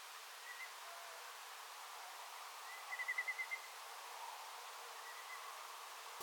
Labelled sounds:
Eurasian Whimbrel (Numenius phaeopus)
- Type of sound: nocturnal flight call
- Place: Ireland, Cork, County Cork
- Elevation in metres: 160
- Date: 2020-04-15 02:00